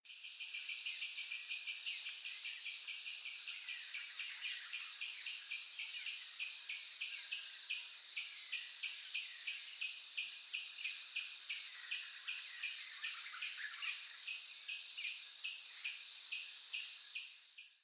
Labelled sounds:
Grey-throated Barbet (Gymnobucco bonapartei)
- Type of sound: call
- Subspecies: bonapartei
- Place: Forêt d'Ebogo, Nyong-et-So, Cameroon
- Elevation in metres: 650
- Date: 2015-10-18 08:00
- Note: Calling while perched on top of a tree, before taking off. Nearby presumed breeding site